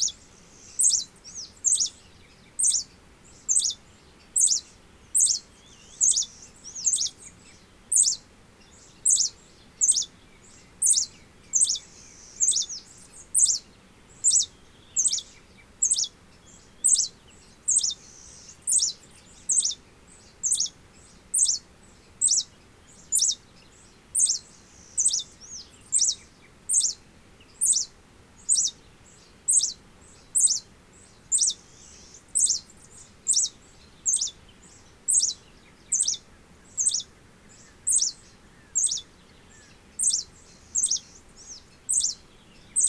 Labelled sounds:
Broad-tipped Hermit (Anopetia gounellei)
- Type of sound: song